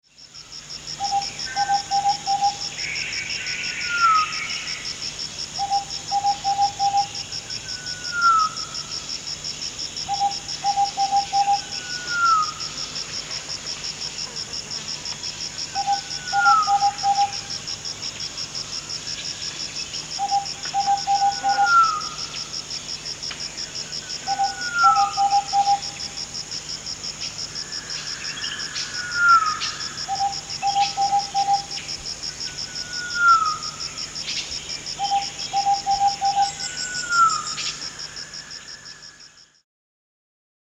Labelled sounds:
Fluffy-backed Tit-Babbler (Macronus ptilosus)
- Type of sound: song
- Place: Malua Forest Reserve, Sabah, Borneo, Malaysia
- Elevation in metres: 240